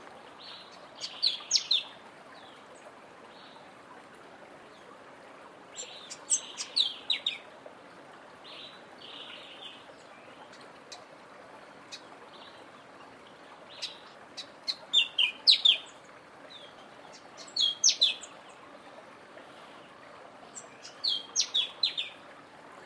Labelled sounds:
Grey Sunbird (Cyanomitra veroxii)
- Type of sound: song
- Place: Port Alfred, Western District, Eastern Cape, South Africa
- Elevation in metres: 90
- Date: 2019-04-13 10:00
- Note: Bird singing while foraging beside a stream on a warm autumn morning